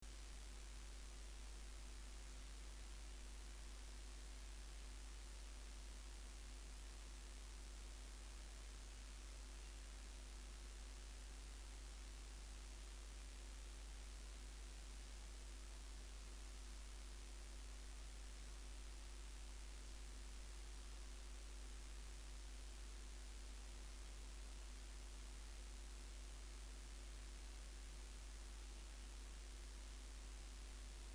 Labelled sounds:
Hill Swallow (Hirundo domicola)
- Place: Ketty, Nilgiris, Tamil Nadu, India
- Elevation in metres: 2000
- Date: 2021-02-08 08:30